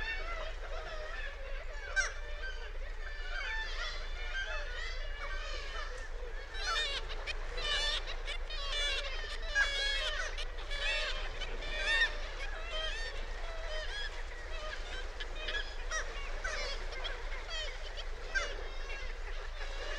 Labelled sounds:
Black-legged Kittiwake (Rissa tridactyla)
- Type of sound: call